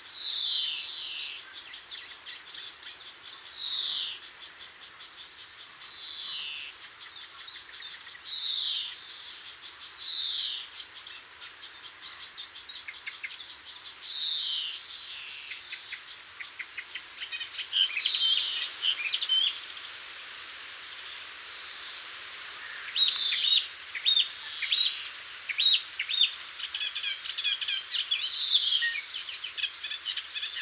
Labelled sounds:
Icterine Warbler (Hippolais icterina)
- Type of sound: song